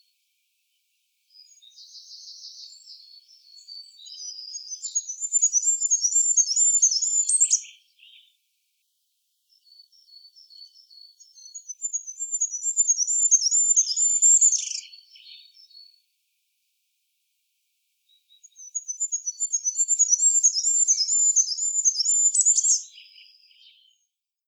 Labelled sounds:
Goldcrest (Regulus regulus)
- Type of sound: song